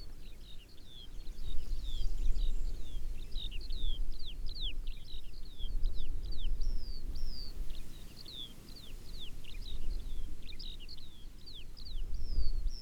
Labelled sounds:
Eurasian Skylark (Alauda arvensis)
- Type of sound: song